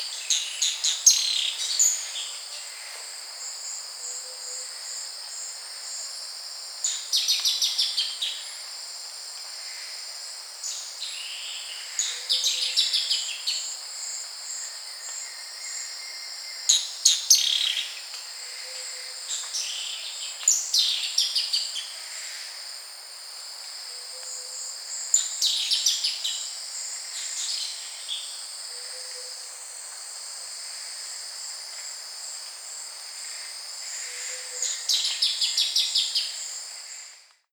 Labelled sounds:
Golden-headed Manakin (Ceratopipra erythrocephala)
- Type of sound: song
- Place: Sani Lodge, Sucumbíos, Ecuador
- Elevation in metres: 240
- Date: 2019-05-18 10:00